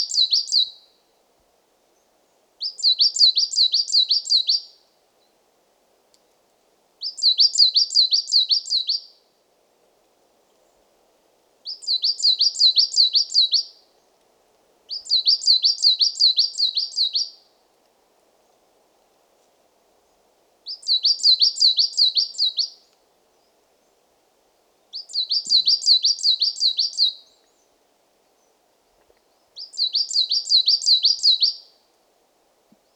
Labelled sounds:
Coal Tit (Periparus ater)